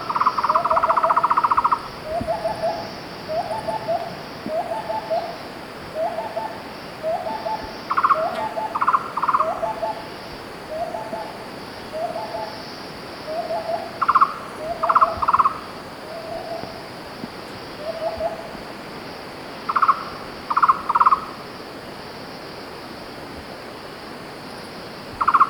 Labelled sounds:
Flame-fronted Barbet (Psilopogon armillaris)
- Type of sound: song